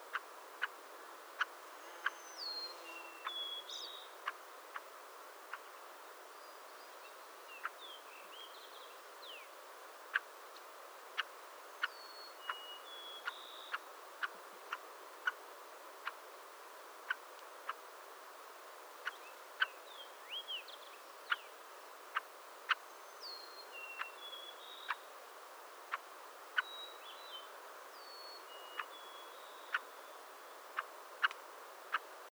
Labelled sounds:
White-tailed Ptarmigan (Lagopus leucura)
- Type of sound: call